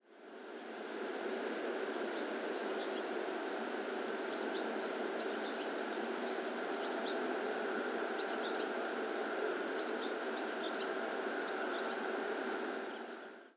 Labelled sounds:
Barn Swallow (Hirundo rustica)
- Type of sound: flight call
- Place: Tychy Hetmańska (near Tychy), Tychy, śląskie, Poland
- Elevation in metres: 260
- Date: 2019-06-15 03:24